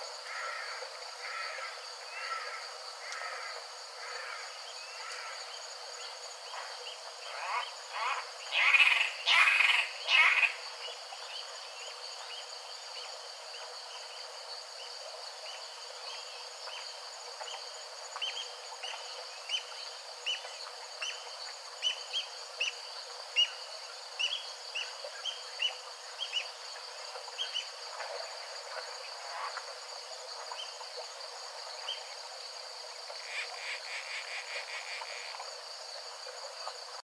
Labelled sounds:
Broad-billed Roller (Eurystomus glaucurus)
- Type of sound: call